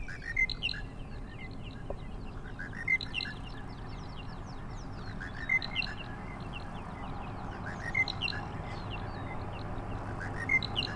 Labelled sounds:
Monotonous Lark (Mirafra passerina)
- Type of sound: song
- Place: Kruger Park, Ehlanzeni, Mpumalanga, South Africa
- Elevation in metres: 650
- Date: 2018-12-31 06:30